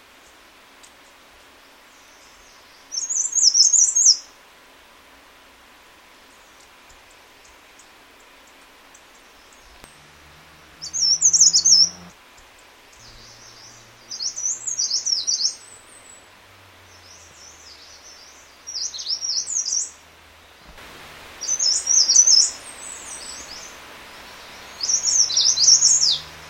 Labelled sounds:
Kloss's Leaf Warbler (Phylloscopus ogilviegranti)
- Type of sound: song